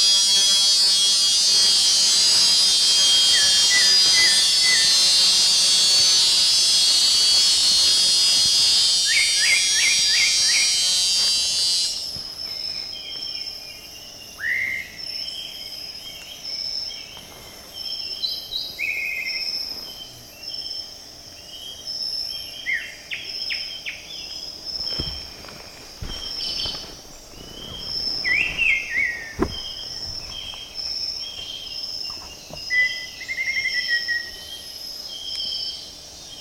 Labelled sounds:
Lawrence's Thrush (Turdus lawrencii)